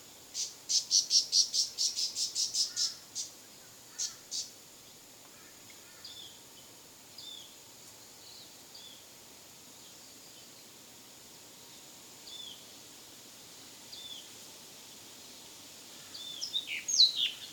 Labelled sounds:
Brown Thornbill (Acanthiza pusilla)
- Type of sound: call
- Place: Bongaree, Moreton Bay Region, Queensland, Australia
- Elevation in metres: 0
- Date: 2021-06-30 10:00